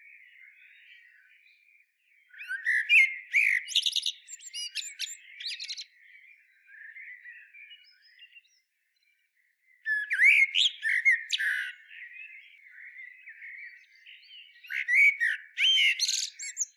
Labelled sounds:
Common Blackbird (Turdus merula)
- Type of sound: song